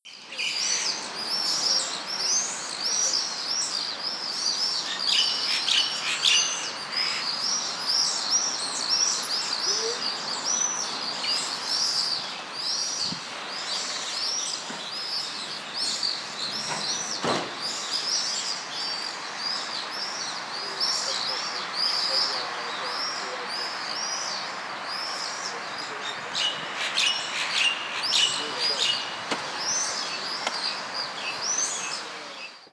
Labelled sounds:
Common Swift (Apus apus)
- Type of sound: call
- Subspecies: pekinensis
- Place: Tashkent, Tashkent Province, Uzbekistan
- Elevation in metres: 440
- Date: 2015-05-20 08:00